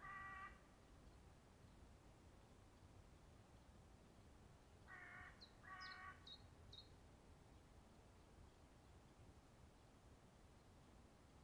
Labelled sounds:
Carrion Crow (Corvus corone)
- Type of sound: call